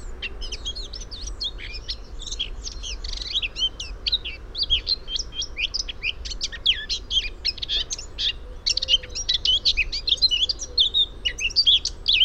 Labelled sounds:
Eurasian Blackcap (Sylvia atricapilla)
- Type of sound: song